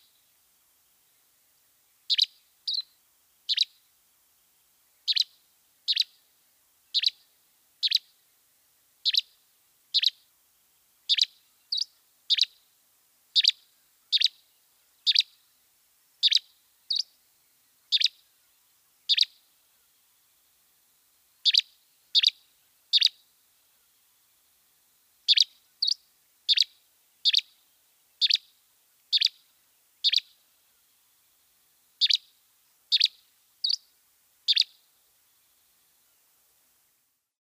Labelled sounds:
American Grey Flycatcher (Empidonax wrightii)
- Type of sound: dawn song